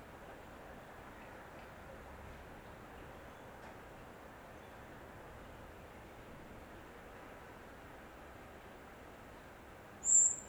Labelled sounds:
Grey-backed Thrush (Turdus hortulorum)
- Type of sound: call